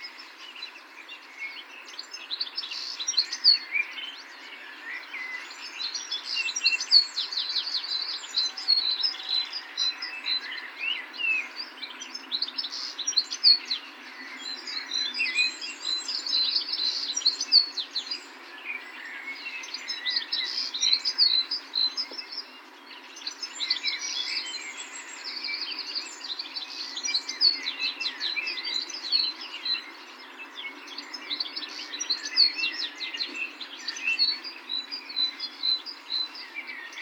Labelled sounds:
European Goldfinch (Carduelis carduelis)